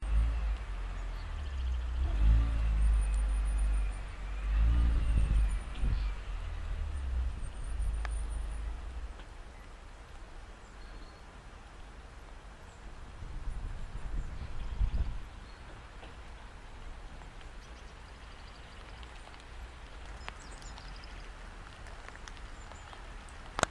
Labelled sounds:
Willow Tit (Poecile montanus)
- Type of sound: song
- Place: Gmina Kęty (near Kęty), Powiat oświęcimski, Małopolskie, Poland
- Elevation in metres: 280
- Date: 2022-01-03 12:15